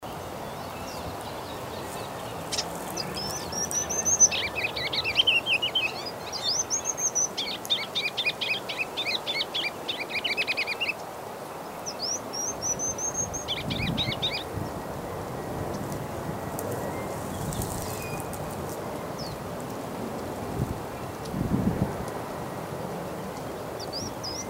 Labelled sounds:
Ruby-crowned Kinglet (Corthylio calendula)
- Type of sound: song
- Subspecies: grinnelli
- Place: Sunset Park, Las Vegas, Nevada, United States
- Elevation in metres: 1100
- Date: 2009-03-05